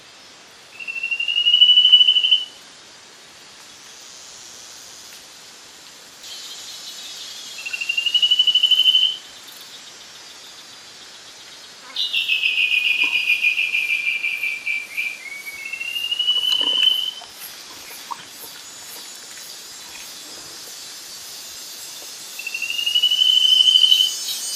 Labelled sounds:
Trilling Gnatwren (Ramphocaenus melanurus)
- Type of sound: song
- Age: adult
- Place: Sinop, Mato Grosso, Estrada Clotilde, Brazil
- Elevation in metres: 380
- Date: 2022-09-21 10:57
- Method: in the hand